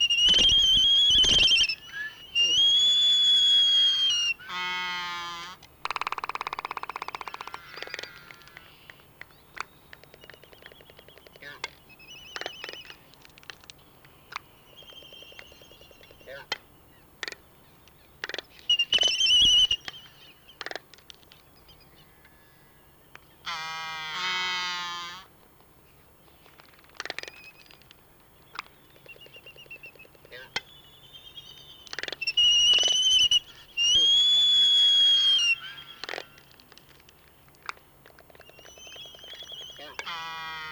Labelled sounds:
Laysan Albatross (Phoebastria immutabilis)